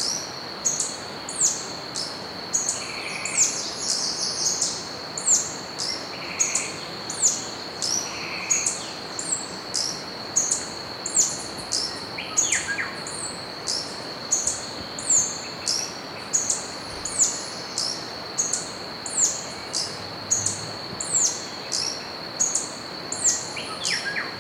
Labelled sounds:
Lazuline Sabrewing (Campylopterus falcatus)
- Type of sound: song